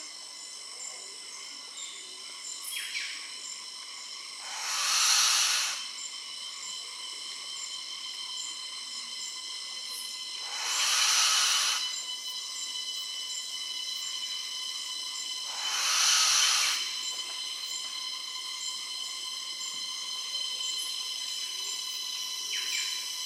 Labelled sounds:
Tan-capped Catbird (Ailuroedus geislerorum)
- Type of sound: song